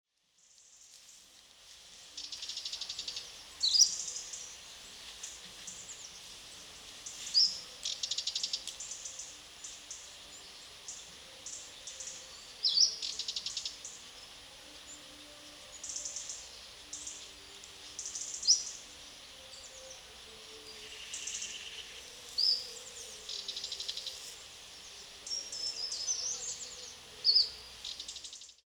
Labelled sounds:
Hume's Leaf Warbler (Phylloscopus humei)
- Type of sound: call
- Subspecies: humei
- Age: adult
- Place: Parc del Laberint d'Horta (near Barcelona), Barcelona, Catalunya, Spain
- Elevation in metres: 180
- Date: 2022-12-31 10:30